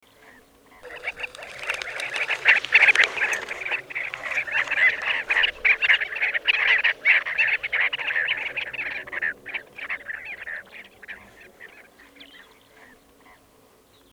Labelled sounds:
Chestnut-bellied Sandgrouse (Pterocles exustus)
- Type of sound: call
- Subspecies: ellioti
- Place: Aledeghe WIldlife Reserve, Ethiopia
- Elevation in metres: 800
- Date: 2014-12-23 08:20
- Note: calls from a small flock flying overhead on open, overgrazed savanna